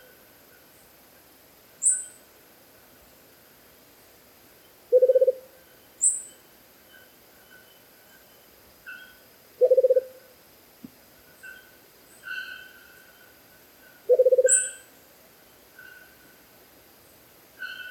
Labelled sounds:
Rufous-capped Motmot (Baryphthengus ruficapillus)
- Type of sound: song